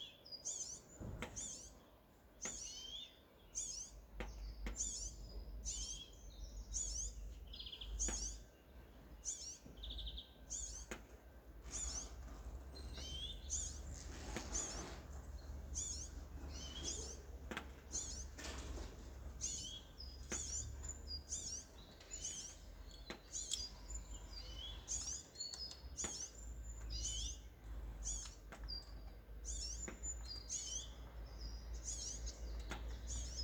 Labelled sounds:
European Greenfinch (Chloris chloris)
- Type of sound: song